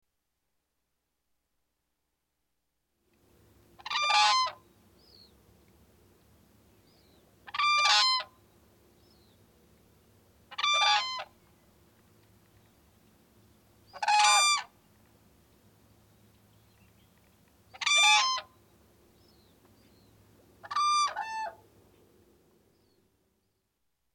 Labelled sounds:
Whooping Crane (Grus americana)
- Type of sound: call
- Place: Matagorda Island, Texas, United States
- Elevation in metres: 5
- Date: 1996-04-08
- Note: Two adults vocalizing with juvenile present